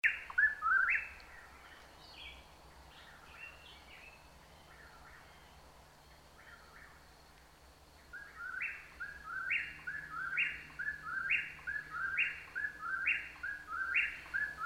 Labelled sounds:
Eastern Whip-poor-will (Antrostomus vociferus)
- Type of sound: call, song
- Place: Tillinghast Pond Management Area (near West Greenwich), Kent County, Rhode Island, United States
- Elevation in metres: 130
- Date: 2022-06-01 08:00
- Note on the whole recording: Several birds vocalizing simultaneously with Antrostomus carolinensis calling and singing in same area in close proximity